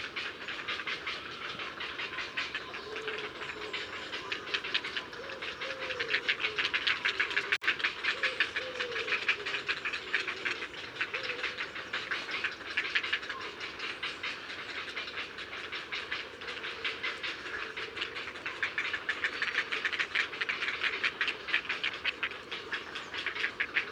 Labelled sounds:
Grey Heron (Ardea cinerea)
- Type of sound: call